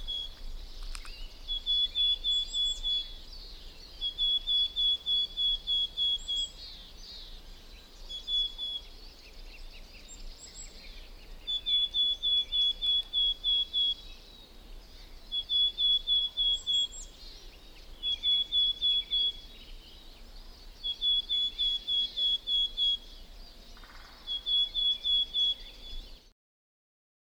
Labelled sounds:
Willow Tit (Poecile montanus)
- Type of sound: song